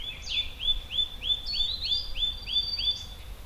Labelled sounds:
Green-backed Tit (Parus monticolus)
- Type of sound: song
- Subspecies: yunnanensis
- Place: Chengdu Shi, Sichuan Sheng, China
- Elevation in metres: 1000
- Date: 2018-04-02 09:30